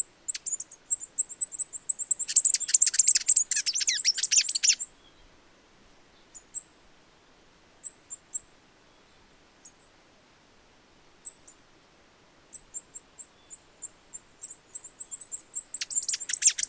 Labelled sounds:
Black-headed Hemispingus (Pseudospingus verticalis)
- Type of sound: song